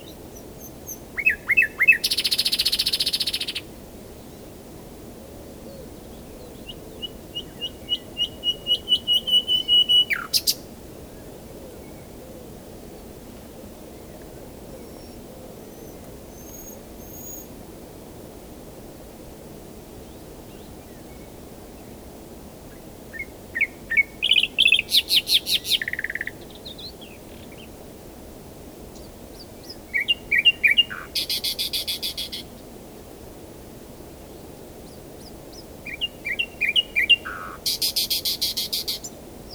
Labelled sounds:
Common Nightingale (Luscinia megarhynchos)
- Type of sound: song